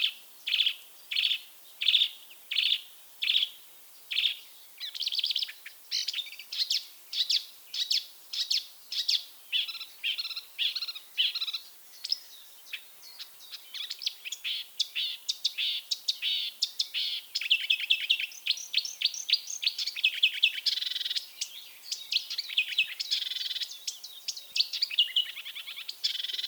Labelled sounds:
Marsh Warbler (Acrocephalus palustris)